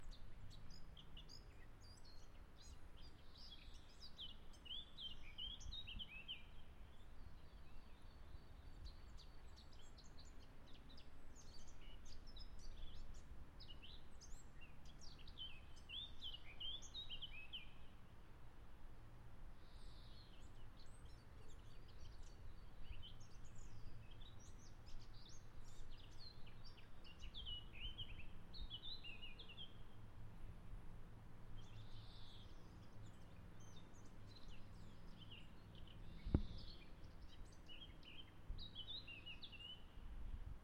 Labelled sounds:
Eurasian Blackcap (Sylvia atricapilla)
- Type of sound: song
- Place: Veitvet, Oslo, Norway
- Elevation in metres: 120
- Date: 2019-05-01 09:00